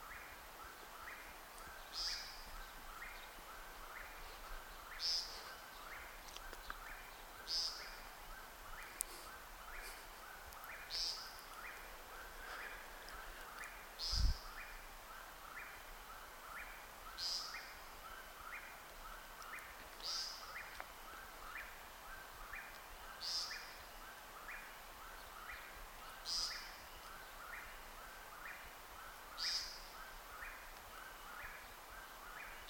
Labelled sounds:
American Woodcock (Scolopax minor)